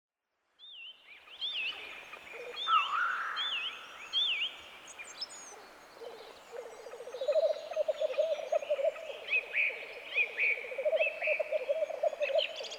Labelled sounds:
Black Grouse (Lyrurus tetrix)
- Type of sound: call, song
- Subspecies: tetrix
- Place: Heby, Uppsala, Sweden
- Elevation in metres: 70
- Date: 2014-04-19 08:00